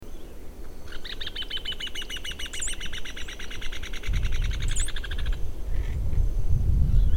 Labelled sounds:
Rufous Hornero (Furnarius rufus)
- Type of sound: song
- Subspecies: rufus
- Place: Forestal Belga (Cruce Caballero), San Pedro, Misiones, Argentina
- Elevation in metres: 420
- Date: 2019-10-20 09:00
- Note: BLL536-14 "AVES ARGENTINAS/AOP Inventario Fauna"